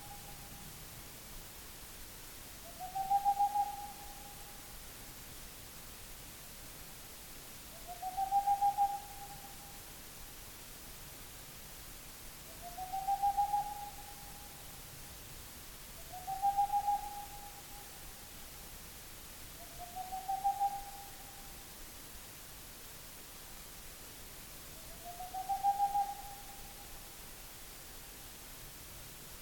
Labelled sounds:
Boreal Owl (Aegolius funereus)
- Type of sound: song